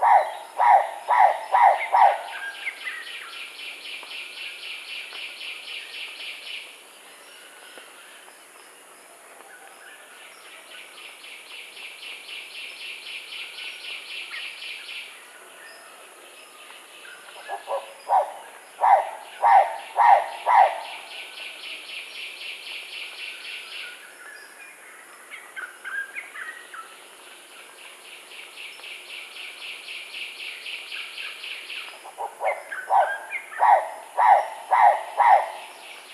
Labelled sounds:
Hartlaub's Turaco (Tauraco hartlaubi)
- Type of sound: song